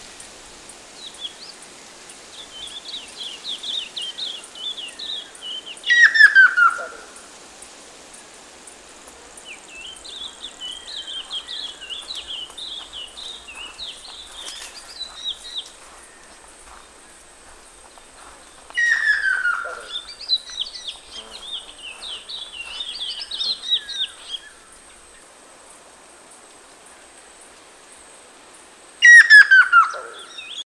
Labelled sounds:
Giant Coua (Coua gigas)
- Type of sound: song